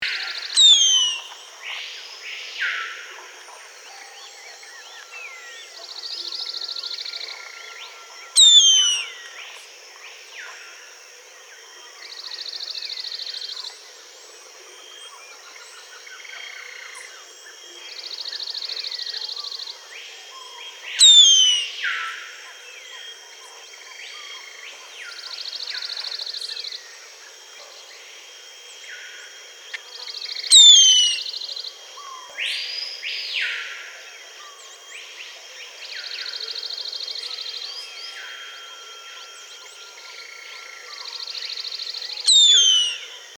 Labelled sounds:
White-browed Hawk (Leucopternis kuhli)
- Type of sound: call
- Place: Cristalino Jungle Lodge, MT, Brazil
- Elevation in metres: 250
- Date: 2009-10-02 06:30